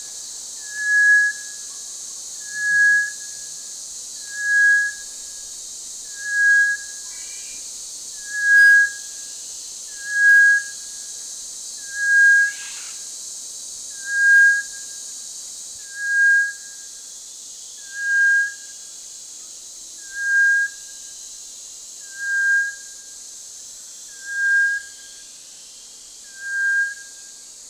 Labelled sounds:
East Coast Boubou (Laniarius sublacteus)
- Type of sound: song
- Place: Massingini NaturalForestReserve_Magharibi, Mjini Magharibi Region_Zanzibar, Tanzania
- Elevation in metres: 110
- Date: 2021-01-26 08:46